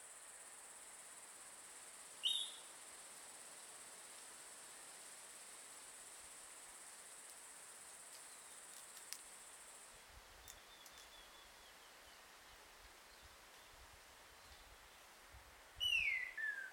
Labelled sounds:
Long-tailed Manakin (Chiroxiphia linearis)
- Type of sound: song
- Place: Children's Eternal Rain Forest Bajo del Tigre, Costa Rica
- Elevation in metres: 1400
- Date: 2019-02-16 14:30